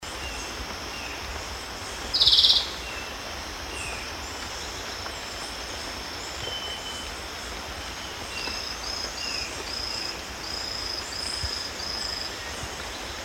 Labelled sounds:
Bay Wren (Cantorchilus nigricapillus)
- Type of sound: call
- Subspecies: nigricapillus
- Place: Pichincha: Río Guaycuyacu, Ecuador
- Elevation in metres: 510
- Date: 2015-02-15 06:15
- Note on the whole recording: Orchard in wet forest